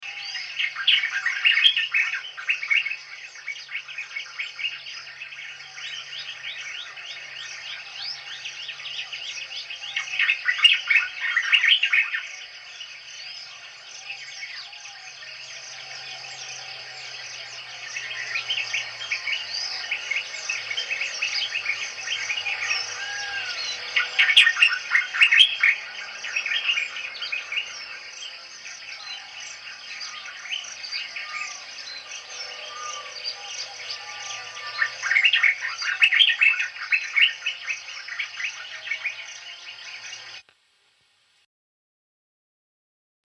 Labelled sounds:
White-browed Bulbul (Pycnonotus luteolus)
- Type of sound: song
- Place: Bundala, Sri Lanka